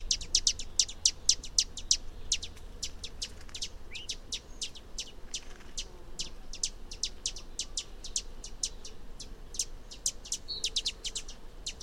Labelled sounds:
Rufous-capped Brushfinch (Atlapetes pileatus)
- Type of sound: call
- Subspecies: pileatus
- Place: Aquila, Veracruz, Mexico
- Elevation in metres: 2100
- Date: 2015-08-02 08:00